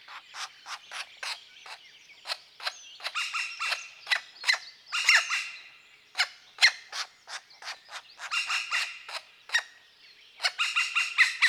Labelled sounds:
European Green Woodpecker (Picus viridis)